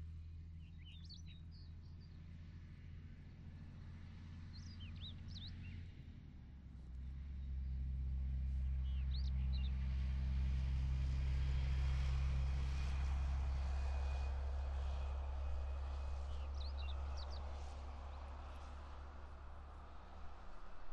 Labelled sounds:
Siberian Rubythroat (Calliope calliope)
- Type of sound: song